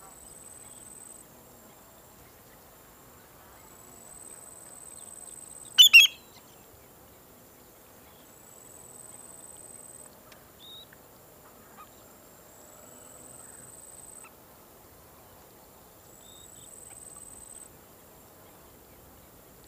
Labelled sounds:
Greater Yellowlegs (Tringa melanoleuca)
- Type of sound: call